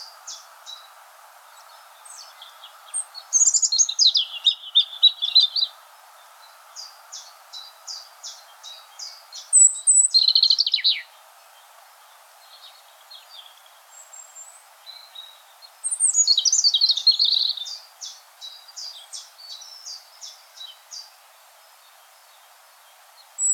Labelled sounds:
European Robin (Erithacus rubecula)
- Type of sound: song